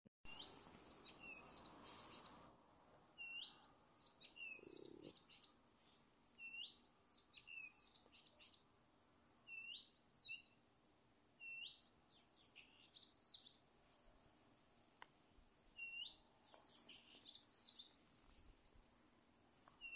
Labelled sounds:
Blyth's Reed Warbler (Acrocephalus dumetorum)
- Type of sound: song
- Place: Rökinge, Linköping Municipality, Östergötlands län, Sweden
- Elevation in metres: 50
- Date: 2020-06-20 01:50